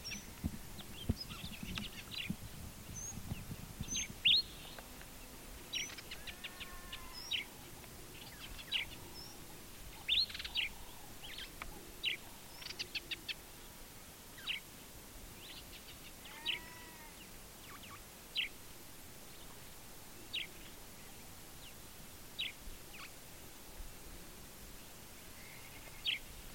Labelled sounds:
Cape Sparrow (Passer melanurus)
- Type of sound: song
- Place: Aberdeen Plain, Western District, Eastern Cape, South Africa
- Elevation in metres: 480
- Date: 2016-06-05 08:30
- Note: Some sparrows seen around a farmhouse in the Karoo